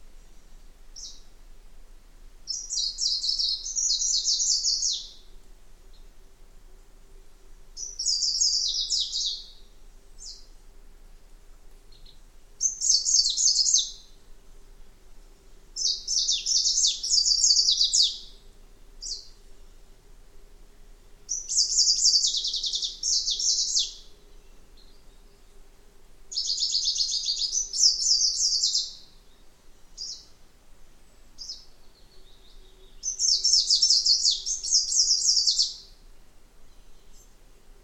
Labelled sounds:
Greenish Warbler (Phylloscopus trochiloides)
- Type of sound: song